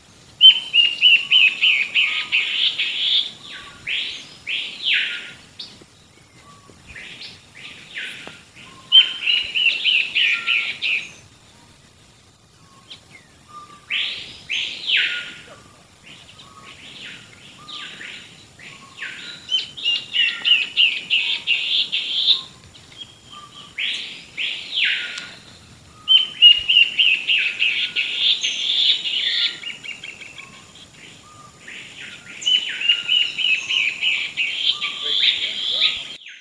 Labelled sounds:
Yellow-breasted Warbling Antbird (Hypocnemis subflava)
- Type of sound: song
- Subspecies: collinsi
- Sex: male
- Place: Ramal do Noca, Rio Branco, Acre, Brazil
- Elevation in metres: 200
- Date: 2018-07-31 08:00